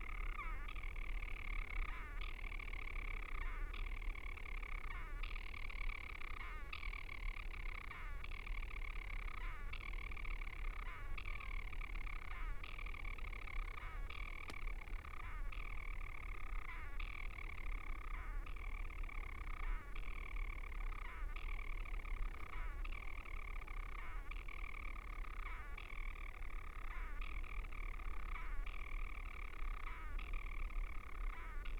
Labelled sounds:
European Storm Petrel (Hydrobates pelagicus)
- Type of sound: song